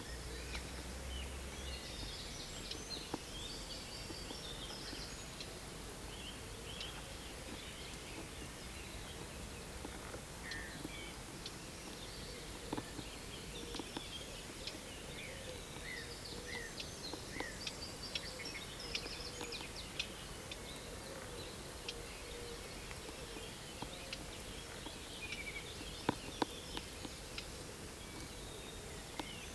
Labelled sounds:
Marsh Warbler (Acrocephalus palustris)
- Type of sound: alarm call, call, tek call
- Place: Gif-sur-Yvette, Essonne, Île-de-France, France
- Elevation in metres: 70
- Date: 2020-06-21 20:00
- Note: Sound trap, close to the nest